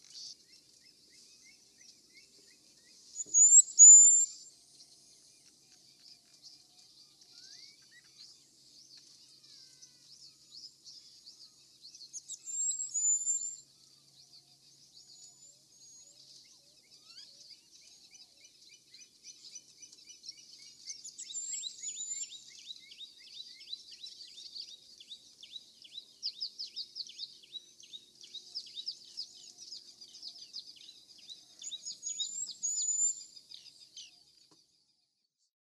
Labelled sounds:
Jerdon's Bush Lark (Mirafra affinis)
- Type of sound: call